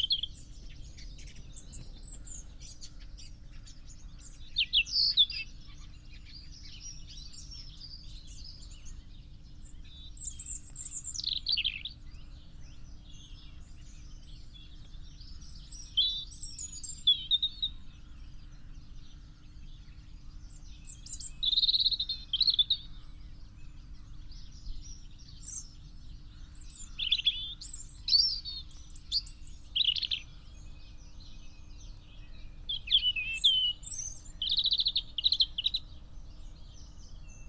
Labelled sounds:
European Robin (Erithacus rubecula)
- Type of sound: song